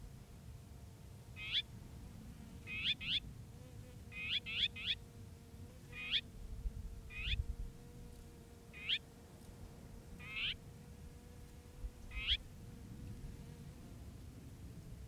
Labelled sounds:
Common Whitethroat (Curruca communis)
- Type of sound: alarm call, call
- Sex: male
- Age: adult
- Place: Arrondissement de Castellane (near Demandolx), Alpes-de-Haute-Provence, Provence-Alpes-Côte d'Azur, France
- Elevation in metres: 1700
- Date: 2022-05-13 12:09